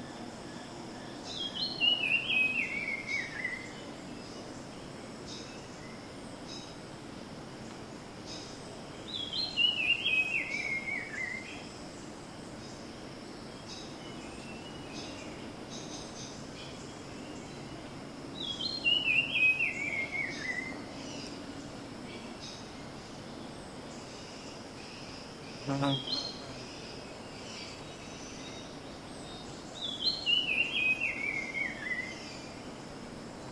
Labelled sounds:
Flame-templed Babbler (Dasycrotapha speciosa)
- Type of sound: song